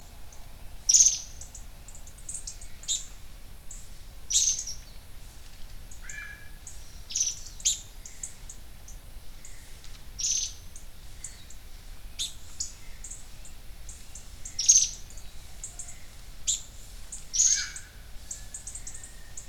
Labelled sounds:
Ochre-breasted Foliage-gleaner (Anabacerthia lichtensteini)
- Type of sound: call
- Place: Itapoá - Volta Velha, Santa Catarina, Brazil
- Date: 2004-08-09 07:30
- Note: ID certainty 100%. (Archiv. tape 333 side A track 40 seq. A)